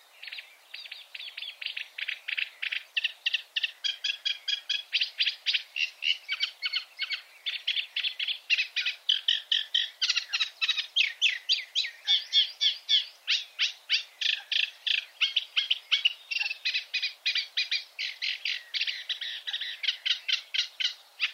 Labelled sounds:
Eurasian Reed Warbler (Acrocephalus scirpaceus)
- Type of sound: song